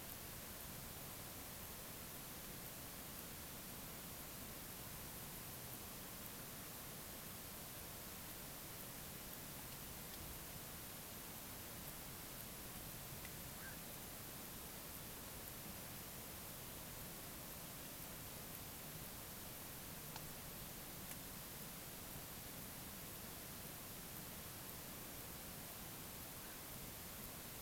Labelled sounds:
Black-crowned Night Heron (Nycticorax nycticorax)
- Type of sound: nocturnal flight call